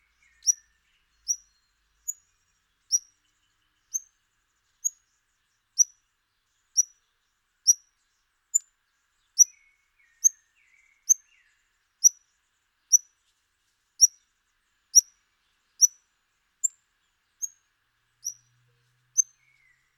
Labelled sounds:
Blue-throated Mountaingem (Lampornis clemenciae)
- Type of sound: song
- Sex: male
- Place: Lomas de Bezares Miguel Hidalgo Mexico city, Mexico
- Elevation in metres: 2500
- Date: 2018-05-27 20:00
- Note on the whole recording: wildtronics mono amplified Tascam DR05 audacity normalized -2 db and Aufilter